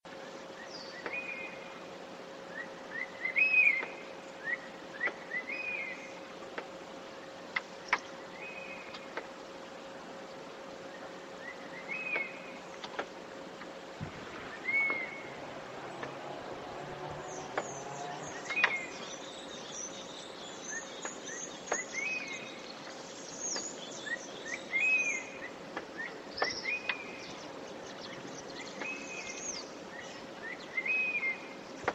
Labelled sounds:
Black Hawk-Eagle (Spizaetus tyrannus)
- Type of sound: song
- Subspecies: serus
- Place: Loreto Road, Napo, Ecuador
- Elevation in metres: 1100
- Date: 2010-08-16 9:40